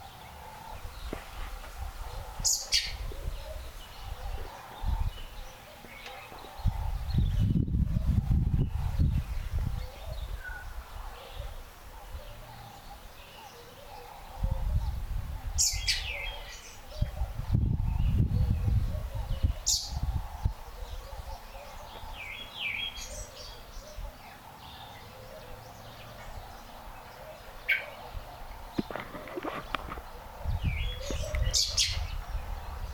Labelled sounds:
Karoo Thrush (Turdus smithi)
- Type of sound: call